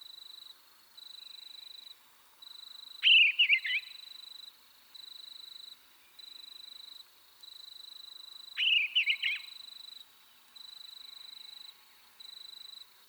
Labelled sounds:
Eastern Bluebird (Sialia sialis)